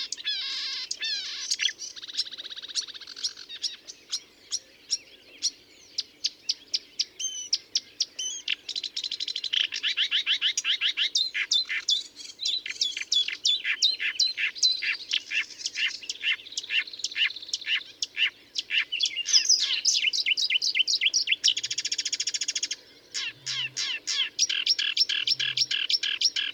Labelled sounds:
Marsh Warbler (Acrocephalus palustris)
- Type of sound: song